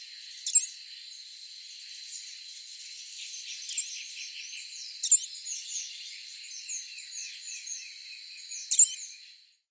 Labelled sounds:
Swallow Tanager (Tersina viridis)
- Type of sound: call
- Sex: male
- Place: Reserva Ecológica de Guapi Açu (REGUA), RJ, Brazil
- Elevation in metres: 30
- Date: 2015-09-17 06:30
- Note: 2 males calling